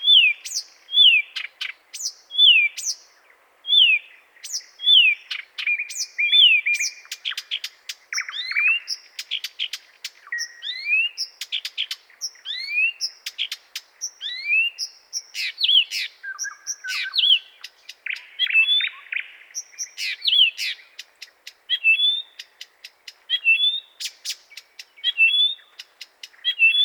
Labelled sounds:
Blyth's Reed Warbler (Acrocephalus dumetorum)
- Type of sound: song